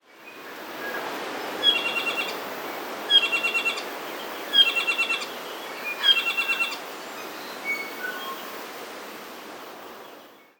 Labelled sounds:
North Island Saddleback (Philesturnus rufusater)
- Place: Ecology Trail, Tāwharanui Sanctuary, Auckland, New Zealand
- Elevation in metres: 60
- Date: 2023-12-06 11:00